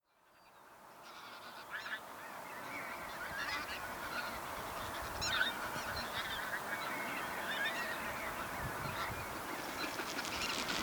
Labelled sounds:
Pink-footed Goose (Anser brachyrhynchus)
- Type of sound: call, flight call
- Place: Levanger, Nord-Trøndelag, Norway
- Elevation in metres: 60
- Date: 2015-04-18 18:30
- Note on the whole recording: App 500 individuals flying